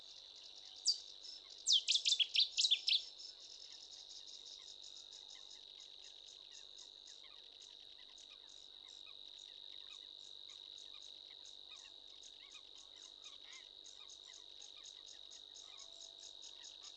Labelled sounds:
Cetti's Warbler (Cettia cetti)
- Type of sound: song
- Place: Observatoire de la Réserve Naturelle de l'Estuaire de la Seine (near Gonfreville-l'Orcher), Seine-Maritime, Normandie, France
- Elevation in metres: 10
- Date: 2022-04-26 06:03